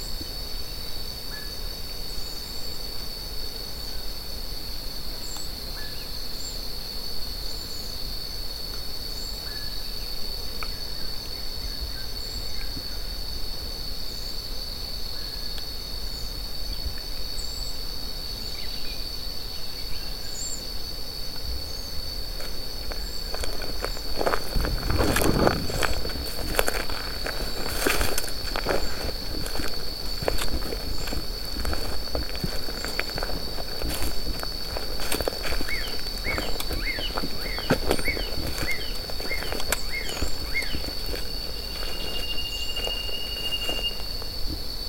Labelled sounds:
Trilling Cisticola (Cisticola woosnami)
- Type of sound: song